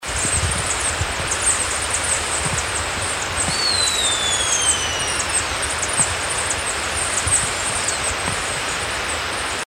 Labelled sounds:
Sharpbill (Oxyruncus cristatus)
- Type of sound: song
- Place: Morona-Santiago: w-slope Cord. de Cutucú, Ecuador
- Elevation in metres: 1270
- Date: 2002-08-14 09:25